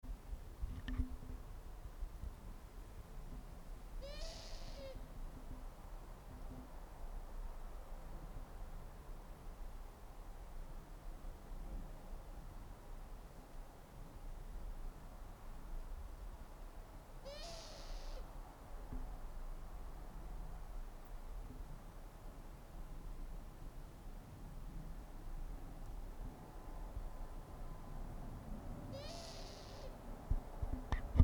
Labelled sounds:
Long-eared Owl (Asio otus)
- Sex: female
- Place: Triengen, Sursee, Luzern, Switzerland
- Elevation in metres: 500
- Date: 2019-04-08 21:06